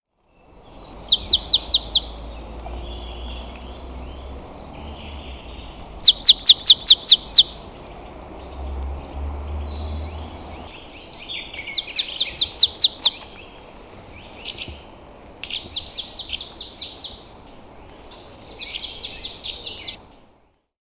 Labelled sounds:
Marsh Tit (Poecile palustris)
- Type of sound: song
- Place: Latronico (near Iannazzo), Province of Potenza, Basilicata, Italy
- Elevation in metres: 900
- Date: 2022-03-13 11:05